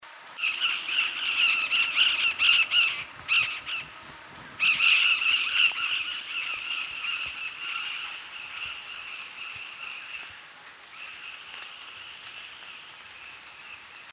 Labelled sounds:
Golden-tailed Parrotlet (Touit surdus)
- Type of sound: call
- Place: CEPLAC Una, Una, Bahia, Brazil
- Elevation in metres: 80
- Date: 2008-06-19 7:45
- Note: DCB 619-9